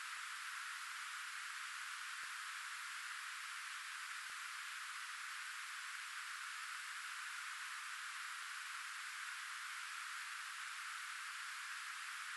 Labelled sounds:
Tawny Owl (Strix aluco)
- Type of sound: call